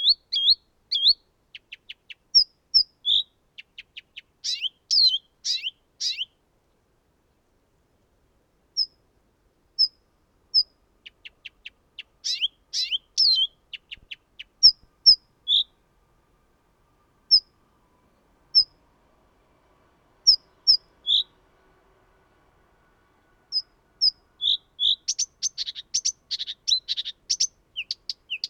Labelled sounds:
Blyth's Reed Warbler (Acrocephalus dumetorum)
- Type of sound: song